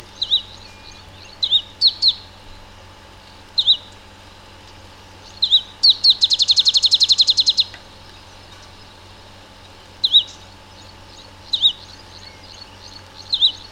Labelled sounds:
Palestine Sunbird (Cinnyris osea)
- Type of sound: call, song
- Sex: male
- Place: En Hod East (near Ein Hod), Hadera, Haifa District, Israel
- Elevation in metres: 140
- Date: 2019-03-25 07:00